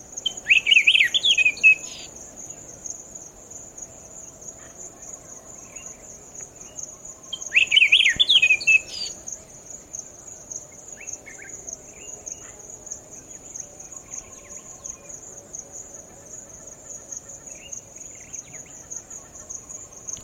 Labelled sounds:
Sombre Greenbul (Andropadus importunus)
- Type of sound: song